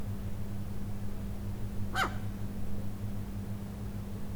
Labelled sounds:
Short-eared Owl (Asio flammeus)
- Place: Pinneberg (near Helgoland), Schleswig-Holstein, Germany
- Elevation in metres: 40
- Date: 2023-10-09 23:30